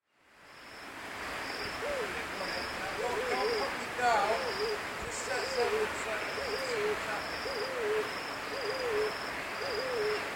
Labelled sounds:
Mourning Collared Dove (Streptopelia decipiens)
- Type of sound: song
- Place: Okavango River Lodge, Maun, Ngamiland East, Botswana
- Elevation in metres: 950
- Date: 2014-02-10 14:22
- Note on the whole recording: "Priest-Song"